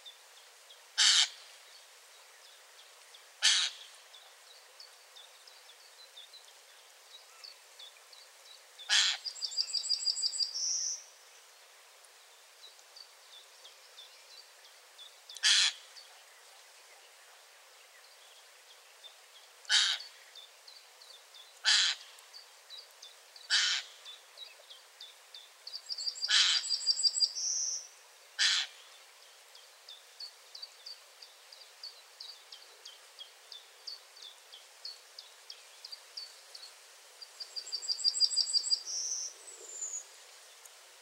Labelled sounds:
Eurasian Jay (Garrulus glandarius)
- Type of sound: call